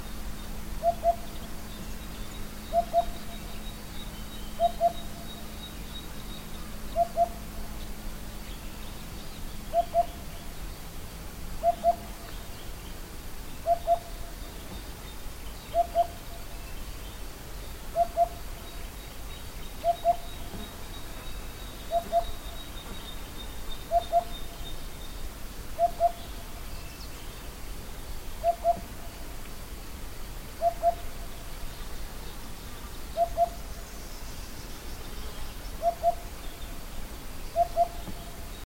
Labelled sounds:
African Hoopoe (Upupa africana)
- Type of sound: call
- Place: Graaff-Reinet, Western District, Eastern Cape, South Africa
- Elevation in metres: 850
- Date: 2017-03-02 08:00